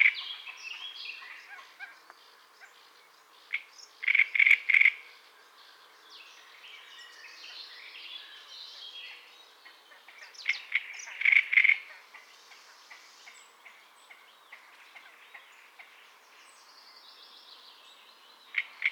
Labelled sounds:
Great Reed Warbler (Acrocephalus arundinaceus)